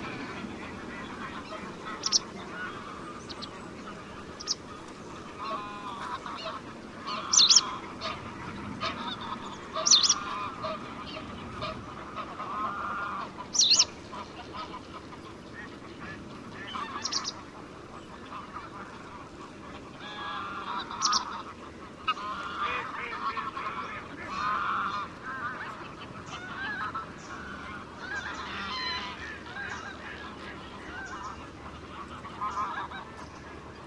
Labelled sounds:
White Wagtail (Motacilla alba)
- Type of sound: call